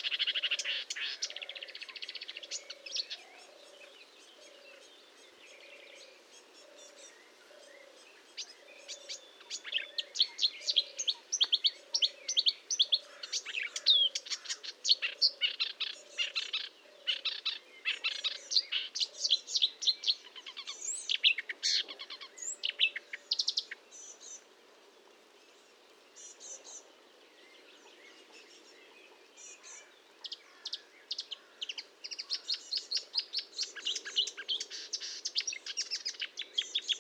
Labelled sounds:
Marsh Warbler (Acrocephalus palustris)
- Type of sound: song